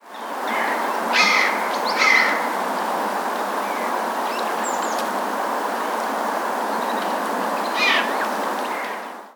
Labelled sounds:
Eurasian Jay (Garrulus glandarius)
- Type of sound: call, imitation, mimicry of hooded crow
- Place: Aeroklub Śląski (near Katowice), Katowice, śląskie, Poland
- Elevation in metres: 280
- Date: 2019-01-27 10:00